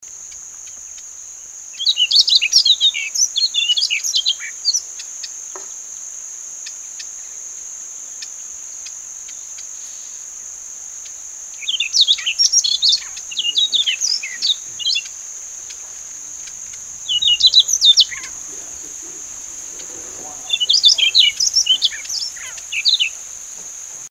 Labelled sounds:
Chinese Rubythroat (Calliope tschebaiewi)
- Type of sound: song
- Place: Kaziranga National Park (watch tower), Golaghat, Assam, India
- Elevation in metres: 70
- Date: 2012-11-23 10:00
- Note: At least one bird seen here in tall grass, I think this bird was responding to playback that the local guide was playing thinking it was a Slender-billed Babbler, from the top of the tower